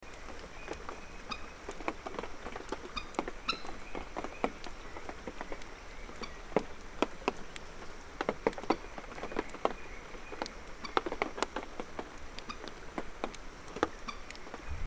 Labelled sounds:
Slaty-breasted Wood Rail (Aramides saracura)
- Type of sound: song
- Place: Forestal Belga (Cruce Caballero), San Pedro, Misiones, Argentina
- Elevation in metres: 420
- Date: 2019-10-18 14:00
- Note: BLL533-18 "AVES ARGENTINAS/AOP Inventario Fauna"